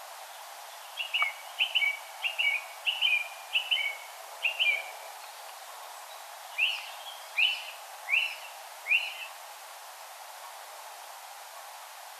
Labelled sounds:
Song Thrush (Turdus philomelos)
- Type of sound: song